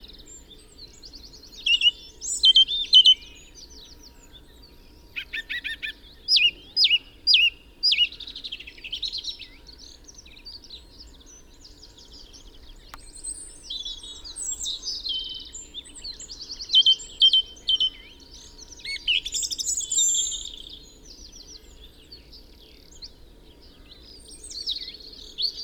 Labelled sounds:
Song Thrush (Turdus philomelos)
- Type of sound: song
- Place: Ryedale District (near Helperthorpe), North Yorkshire, England, United Kingdom
- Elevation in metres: 80
- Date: 2017-05-23 05:46